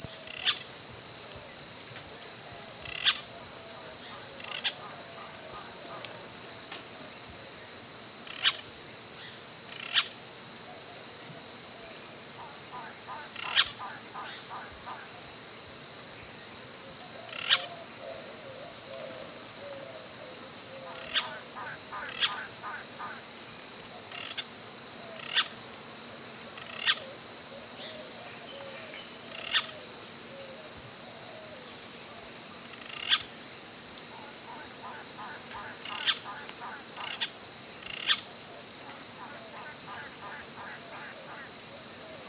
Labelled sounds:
White-throated Flycatcher (Empidonax albigularis)
- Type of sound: song
- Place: Singayta, San Blas, Nayarit, Mexico
- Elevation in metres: 50
- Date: 2002-03-31 10:30
- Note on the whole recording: ID certainty 100%. (Archiv. tape 144 side B track 44 seq. B)